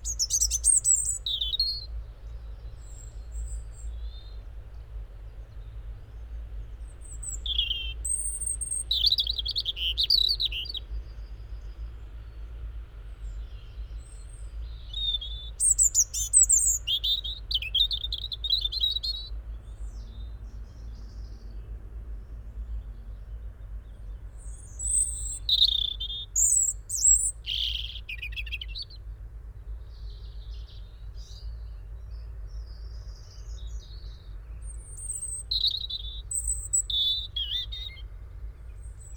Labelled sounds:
European Robin (Erithacus rubecula)
- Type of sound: song